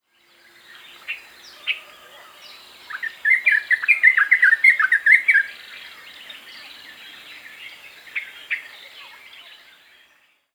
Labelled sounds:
Yellow-vented Bulbul (Pycnonotus goiavier)
- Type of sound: song
- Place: Kuala Selangor, Selangor., Malaysia
- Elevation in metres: 10
- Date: 2017-01-15 09:17